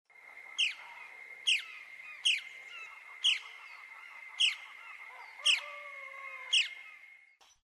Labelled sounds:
Boat-billed Flycatcher (Megarynchus pitangua)
- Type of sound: song
- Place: Montibelli, Nicaragua
- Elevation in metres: 500